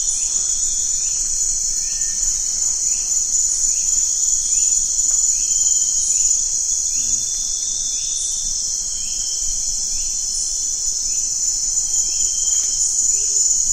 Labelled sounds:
Gilded Barbet (Capito auratus)
- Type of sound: song